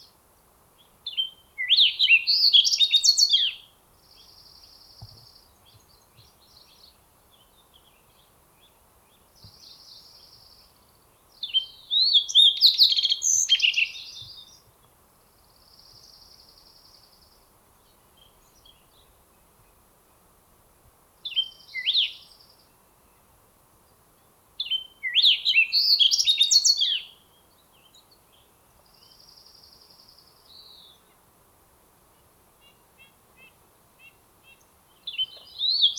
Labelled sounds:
Thick-billed Fox Sparrow (Passerella megarhyncha)
- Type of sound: song